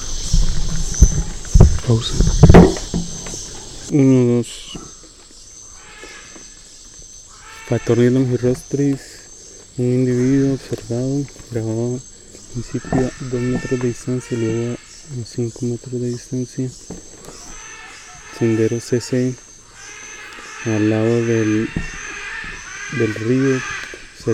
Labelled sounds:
Long-billed Hermit (Phaethornis longirostris)
- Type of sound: song